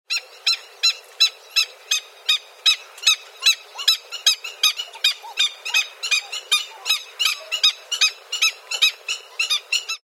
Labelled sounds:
Black-winged Stilt (Himantopus himantopus)
- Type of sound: alarm call
- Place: Wangkung, Fangyuan Township, Changhua County, Taiwan
- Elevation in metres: 0
- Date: 2010-06-12 11:00